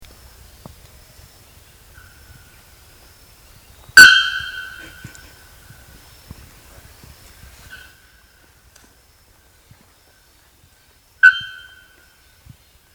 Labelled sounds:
Bare-throated Bellbird (Procnias nudicollis)
- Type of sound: song
- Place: Intervales State Park. Carmo road, Brazil
- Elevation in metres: 800
- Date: 2011-11-06